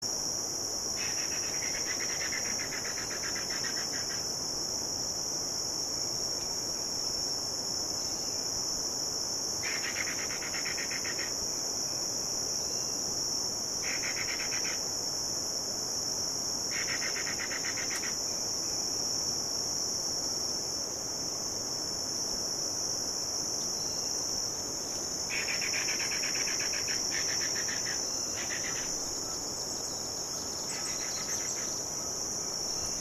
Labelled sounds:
Black Antbird (Cercomacroides serva)
- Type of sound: alarm call
- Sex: female
- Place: Nuevo Mundo, Resguardo Indígena Jardín de la Sierra, Orito, Putumayo, Colombia
- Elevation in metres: 900
- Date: 2016-07-22 13:00
- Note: Alarm calls from a female reacting strongly to playback of song, approaching, flashing white intrascapular patch, and moving in a wide circle around me. Habitat was very dense, Heliconia-dominated vegetation in a light gap in foothill forest